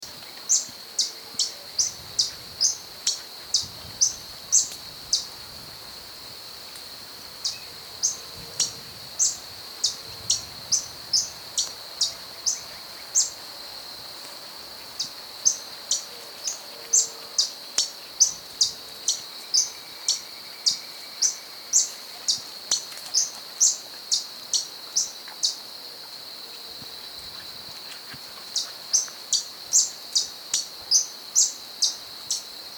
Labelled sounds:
White-vented Violetear (Colibri serrirostris)
- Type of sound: song
- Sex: male
- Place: Campo Mourao, Paraná., Brazil
- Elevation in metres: 600
- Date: 2013-06-09 09:30